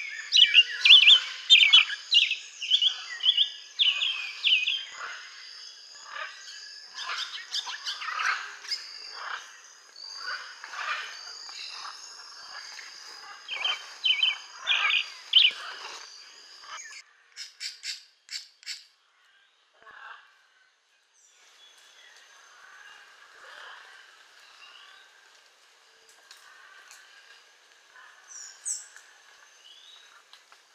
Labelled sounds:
Pale-breasted Thrush (Turdus leucomelas)
- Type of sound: call, song
- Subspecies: leucomelas
- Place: Barba Azul Nature Reserve, Beni, Bolivia
- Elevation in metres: 150
- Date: 2021-11-12 05:35